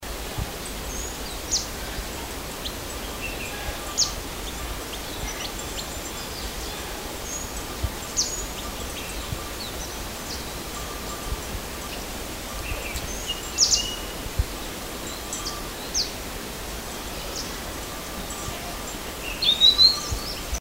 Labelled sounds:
Grey-headed Canary-flycatcher (Culicicapa ceylonensis)
- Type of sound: call, song
- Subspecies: calochrysea
- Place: Bhowali, Uttarakhand, India
- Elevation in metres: 1700
- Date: 2011-02-28
- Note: Way wrong on first ID of Grey-hooded Warbler, thanks Hannu Jannes for catching this one